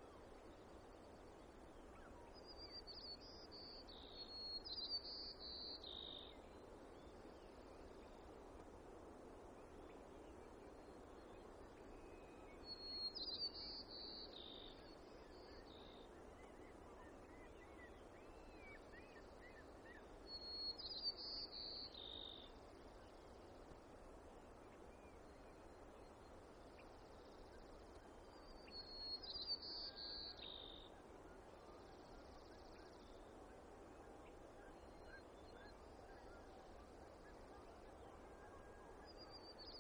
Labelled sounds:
White-crowned Sparrow (Zonotrichia leucophrys)
- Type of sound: song